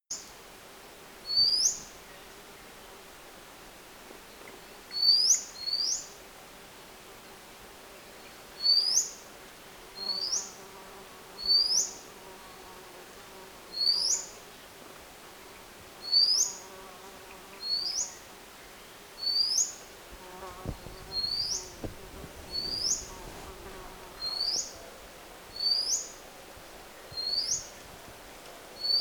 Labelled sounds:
Spot-throat (Modulatrix stictigula)
- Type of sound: call
- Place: Kiboni area (highest point open), Mafwemiro forest, most southern part, Mpwapwa, Dodoma Region, Tanzania
- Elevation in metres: 2115
- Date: 2019-06-19 15:41